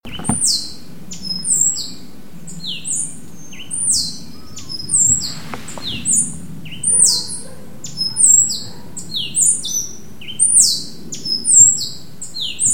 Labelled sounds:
Grey-browed Brushfinch (Arremon assimilis)
- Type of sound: song
- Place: Belmira, Antioquia, Colombia
- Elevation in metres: 2700
- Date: 2021-07-18 06:00